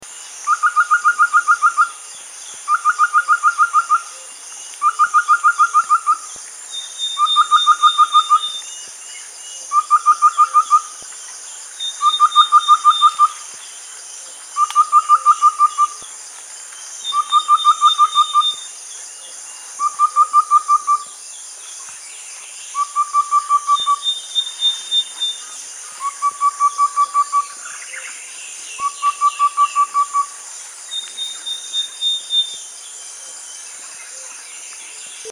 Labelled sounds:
White-spotted Flufftail (Sarothrura pulchra)
- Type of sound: song
- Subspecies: pulchra
- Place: Kakum NP (Akwaaba), Ghana
- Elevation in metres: 120
- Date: 2016-04-07